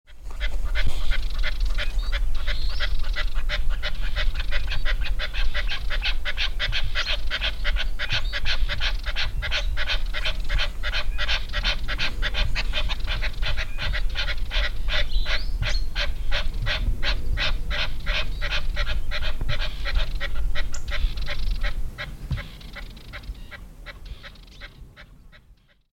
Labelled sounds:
Red-legged Partridge (Alectoris rufa)
- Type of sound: call, song
- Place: sierra de Andujar, La Lancha (Andalucia), Spain
- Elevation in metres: 420
- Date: 2013-02-05